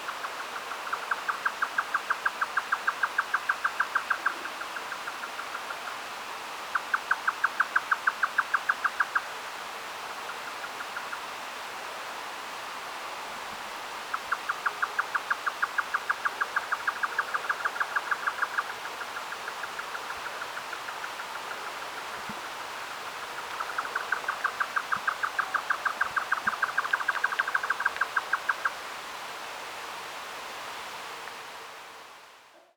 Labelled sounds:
Grey Nightjar (Caprimulgus jotaka)
- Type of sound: song